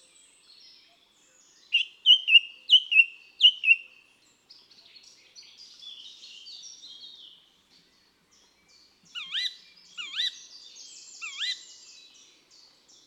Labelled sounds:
Song Thrush (Turdus philomelos)
- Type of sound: song